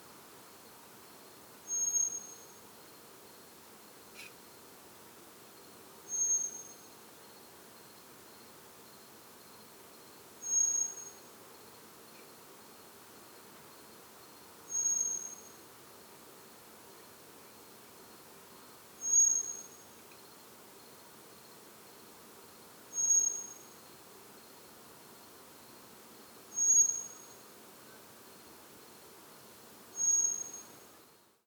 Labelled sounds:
Common Blackbird (Turdus merula)